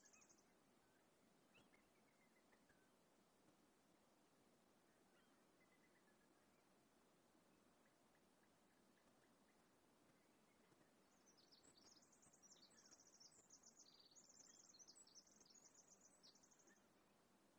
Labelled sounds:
Pacific Wren (Troglodytes pacificus)
- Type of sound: song